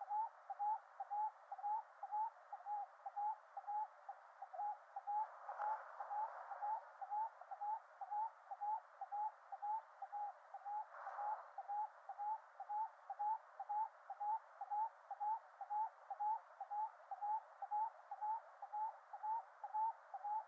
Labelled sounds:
Grey-breasted Seedsnipe (Thinocorus orbignyianus)
- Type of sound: call